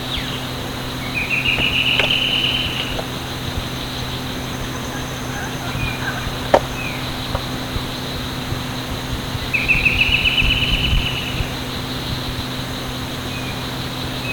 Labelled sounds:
Dusky Antbird (Cercomacroides tyrannina)
- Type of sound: song
- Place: Siquirres, Viveros Salsipuedes, Costa Rica
- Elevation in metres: 300
- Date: 1990-08-14